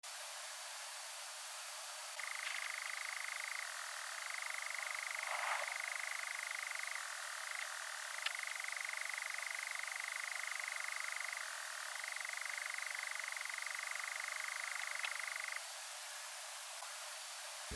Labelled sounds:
European Nightjar (Caprimulgus europaeus)
- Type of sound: song
- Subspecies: unwini
- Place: Karaulbazar District, Bukhara Province, Uzbekistan
- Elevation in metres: 220
- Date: 2014-05-08 22:30